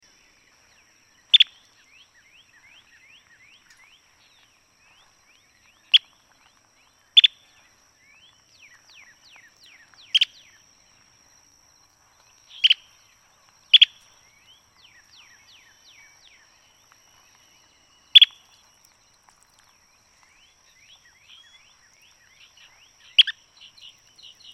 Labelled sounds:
Wilson's Plover (Charadrius wilsonia)
- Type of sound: call
- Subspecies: wilsonia
- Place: United States National Key Deer Refuge, Big Pine Key, Monroe Co., Florida, United States
- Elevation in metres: 0
- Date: 2012-05-17 06:00